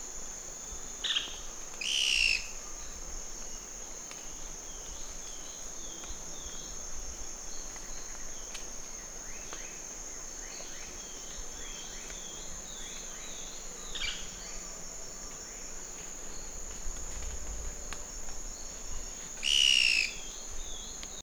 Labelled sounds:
Double-banded Pygmy Tyrant (Lophotriccus vitiosus)
- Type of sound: song